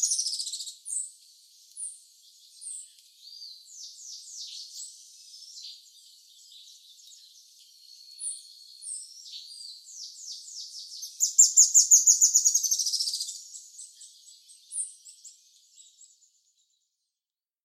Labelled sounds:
Red-faced Spinetail (Cranioleuca erythrops)
- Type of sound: song